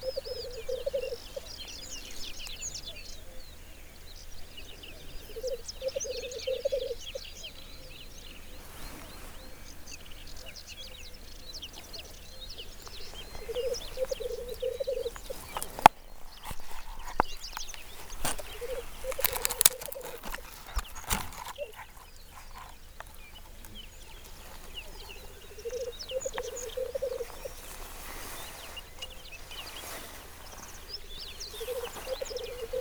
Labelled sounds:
Black Grouse (Lyrurus tetrix)
- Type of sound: song